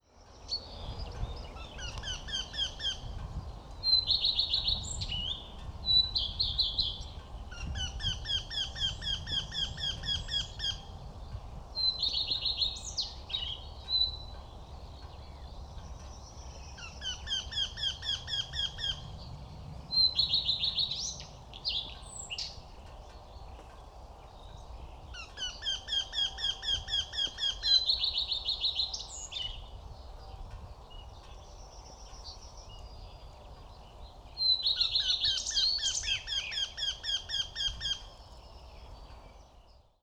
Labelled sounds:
Eurasian Wryneck (Jynx torquilla)
- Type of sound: song
- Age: adult
- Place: Gmina Borki, radzyński, lubelskie, Poland
- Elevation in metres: 140
- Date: 2020-05-08 09:30
- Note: Double row of large poplar trees amongst fruit tree orchard. Singing from the top tree branches. Sunny, slight breeze